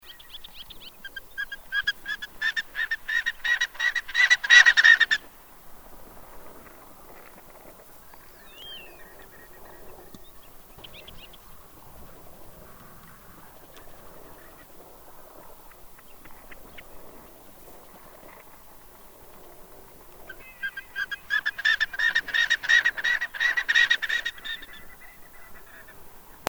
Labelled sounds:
Magellanic Snipe (Gallinago magellanica)
- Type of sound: winnowing
- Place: Pali Aike entrance road, XII Region, Chile
- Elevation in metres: 120
- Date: 2011-10-27 10:40
- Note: natural vocalization; winnowing during a flight display